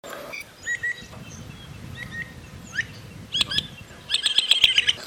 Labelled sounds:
Pied Plover (Hoploxypterus cayanus)
- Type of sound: song
- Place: Condomínio Mansões do Araguaia - Nova Crixás, Goiás, Brazil
- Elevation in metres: 260
- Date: 2018-10-26 9:17